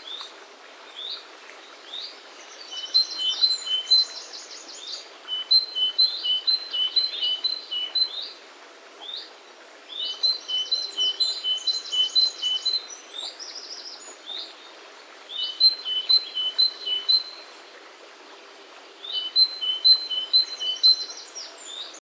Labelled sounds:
Great Tit (Parus major)
- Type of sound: song